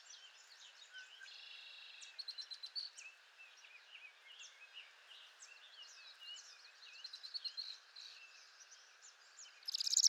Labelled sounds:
Northern Parula (Setophaga americana)